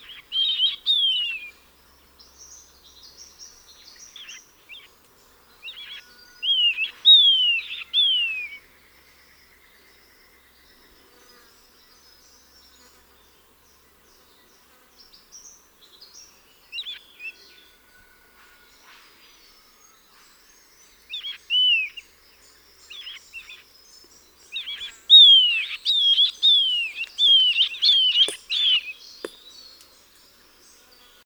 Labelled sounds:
Shining Bronze Cuckoo (Chrysococcyx lucidus)
- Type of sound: song